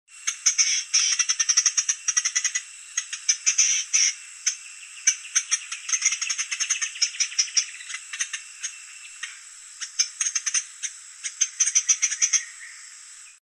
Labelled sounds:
Buff-breasted Wren (Cantorchilus leucotis)
- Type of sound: call
- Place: Lower Rio Caura area, Bolivar 50 -, Venezuela
- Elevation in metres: 100
- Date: 1997-03-24 11:00